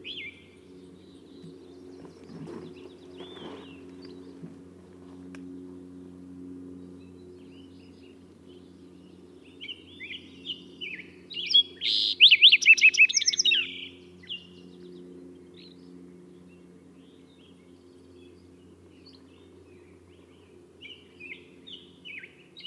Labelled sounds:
Thick-billed Fox Sparrow (Passerella megarhyncha)
- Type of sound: song